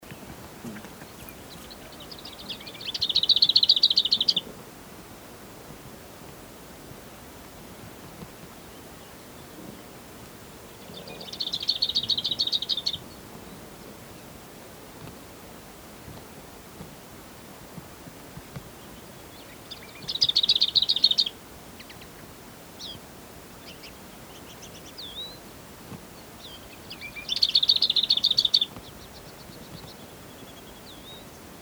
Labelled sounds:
Lesser Whitethroat (Curruca curruca)
- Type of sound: song
- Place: Hallands Väderö, Sweden
- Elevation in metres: 5
- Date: 2023-05-18 11:26